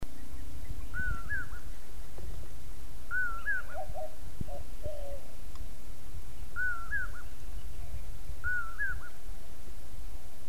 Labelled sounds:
Common Poorwill (Phalaenoptilus nuttallii)
- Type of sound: call
- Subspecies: dickeyi
- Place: Sierra Los Pinos, near San Antonio de la Sierra, Baja Sur, Mexico
- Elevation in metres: 900
- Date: 2007-03-20 05:50
- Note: GPS 23° 38.036’ 109° 55.489’